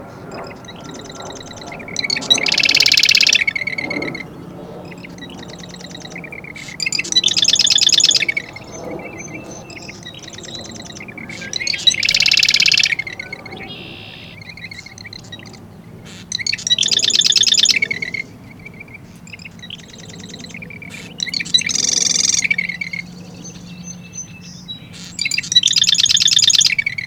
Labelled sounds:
Marsh Wren (Cistothorus palustris)
- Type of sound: song
- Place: Conaskonk Point (near Union Beach), Monmouth County, New Jersey, United States
- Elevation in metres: 1
- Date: 2014-05-24 08:00
- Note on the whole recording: nest nearby